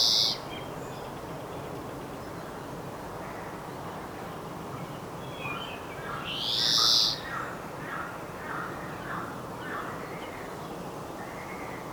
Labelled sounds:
European Greenfinch (Chloris chloris)